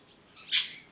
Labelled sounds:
Great Spotted Woodpecker (Dendrocopos major)
- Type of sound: call
- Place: Gmina Krzemieniewo (near Bojanice), Powiat leszczyński, Wielkopolskie, Poland
- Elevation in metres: 100
- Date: 2022-08-15 11:48